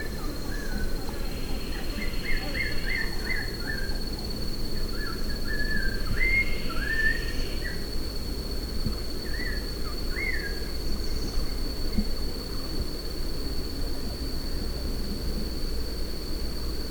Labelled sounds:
Chestnut-hooded Laughingthrush (Pterorhinus treacheri)
- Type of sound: song
- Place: Gunung Nomboyukong, Serinsim Substation, Kinabalu Park, Malaysia
- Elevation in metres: 1200
- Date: 2014-08-11 07:56
- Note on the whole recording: Nomboyukong is a small mountain near Tambuyukon with a smallish patch of highland habitat near the peak. This recording was taken near the peak and the bird was not seen